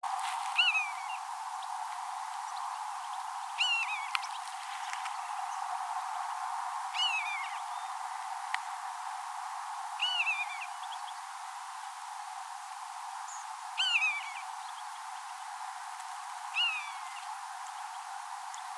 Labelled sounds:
Common Buzzard (Buteo buteo)
- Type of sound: flight call
- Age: juvenile
- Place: Ryksha, Russian Federation
- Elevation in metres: 120
- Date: 2014-08-31 09:30